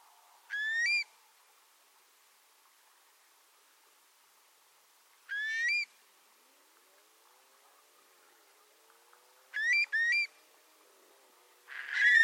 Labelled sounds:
Eurasian Curlew (Numenius arquata)
- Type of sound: flight call
- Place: Maashorst - Brobbelbies, Netherlands
- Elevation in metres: 20
- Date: 2017-08-27 07:56
- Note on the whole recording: Two migrants briefly landed in the fields and took off after a few minutes